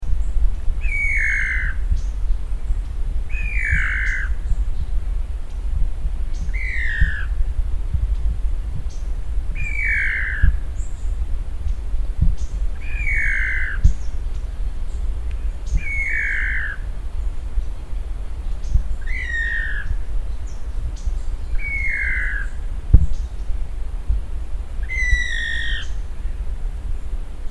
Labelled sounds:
Giant Antshrike (Batara cinerea)
- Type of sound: alarm call
- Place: Monte Alegre, Telêmaco Borba, Paraná, Brazil
- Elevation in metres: 850
- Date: 2011-07-25 06:00